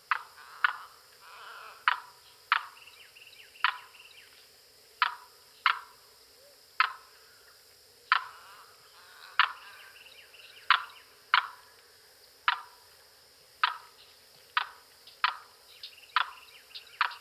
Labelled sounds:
Limpkin (Aramus guarauna)
- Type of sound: call